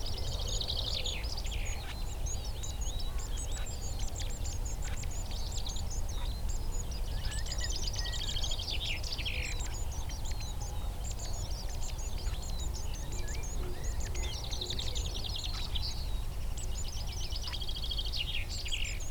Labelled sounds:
Long-tailed Tit (Aegithalos caudatus)